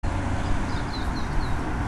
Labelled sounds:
Great Tit (Parus major)
- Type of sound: call
- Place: sevilla, andalucía, Spain
- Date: 2014-02-13